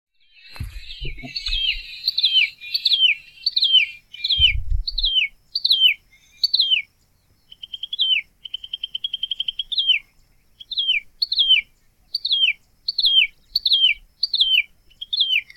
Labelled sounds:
Jungle Prinia (Prinia sylvatica)
- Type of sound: song
- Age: adult
- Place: Banbhaniya, Bhavnagar, Gujarat, India
- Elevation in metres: 240
- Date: 2021-07-11 09:30